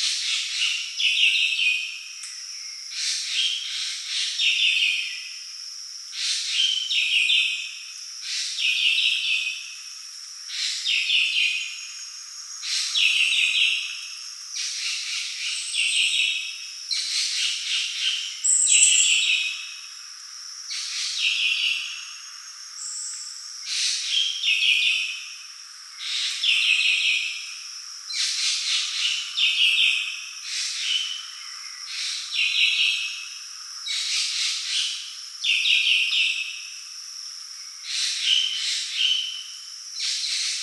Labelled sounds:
Balicassiao (Dicrurus balicassius)